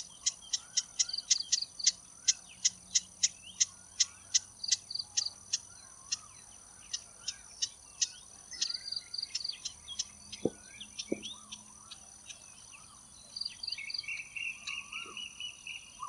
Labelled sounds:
Lanceolated Warbler (Locustella lanceolata)
- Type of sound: call